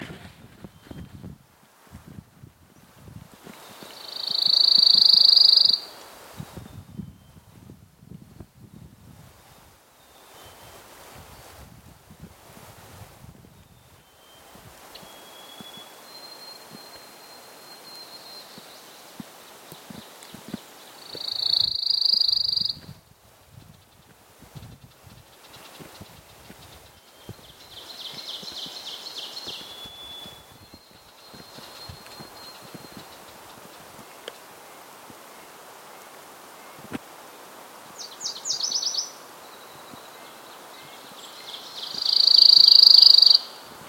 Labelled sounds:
Pine Warbler (Setophaga pinus)
- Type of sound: song
- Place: Algonquin Highlands, Haliburton County, Ontario, Canada
- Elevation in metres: 380
- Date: 2016-05-15 06:00
- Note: Singing from low down in deciduous trees...but lots of tall pines around